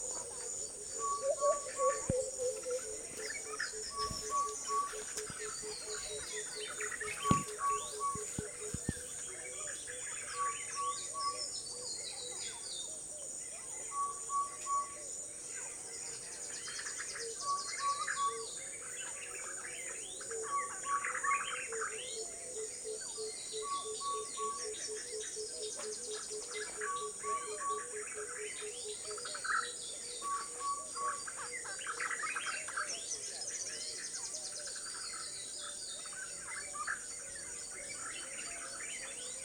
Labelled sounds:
White-spotted Flufftail (Sarothrura pulchra)
- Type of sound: song
- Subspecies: pulchra
- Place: Aboabo, Kakum National Park, Ghana
- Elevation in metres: 100
- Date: 2021-11-05 07:30